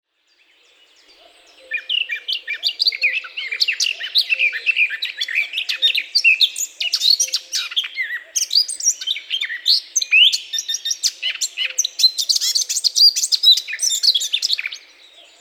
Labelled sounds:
Eurasian Blackcap (Sylvia atricapilla)
- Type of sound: song
- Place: Gmina Iłowo-Osada (near Pruski), Działdowo County, Warmian-Masurian Voivodeship, Poland
- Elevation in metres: 150
- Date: 2014-05-25 05:30